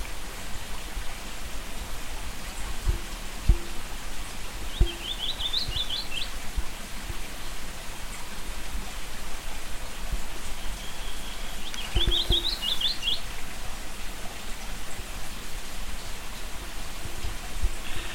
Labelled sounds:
Brown-capped Vireo (Vireo leucophrys)
- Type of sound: song